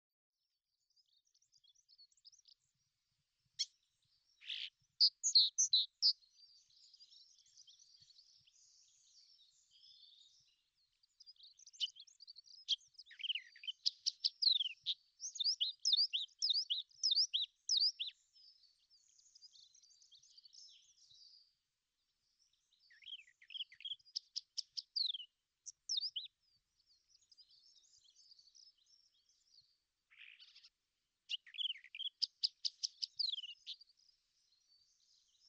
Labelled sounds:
Bluethroat (Luscinia svecica)
- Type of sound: song
- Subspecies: azuricollis
- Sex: male
- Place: El Puerto, Somiedo, Asturies, Spain
- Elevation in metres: 1500
- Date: 2021-04-22 09:30